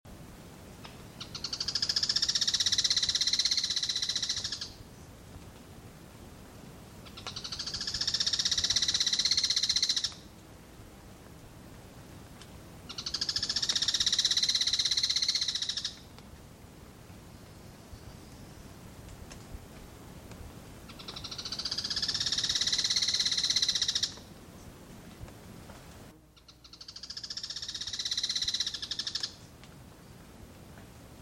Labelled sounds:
Flammulated Treehunter (Thripadectes flammulatus)
- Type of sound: Rattle
- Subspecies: flammulatus
- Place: Rio Oirá, frontera con Colombia, Apure, Venezuela
- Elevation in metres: 2350
- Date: 1986-01-03